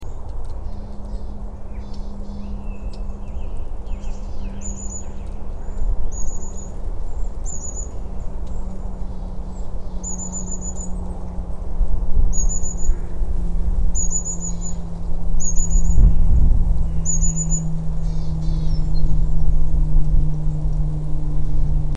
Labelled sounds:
Willow Tit (Poecile montanus)
- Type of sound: alarm call
- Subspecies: kleinschmidti
- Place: Bagmere Nature Reserve, Cheshire, United Kingdom
- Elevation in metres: 80
- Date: 2018-02-16 13:30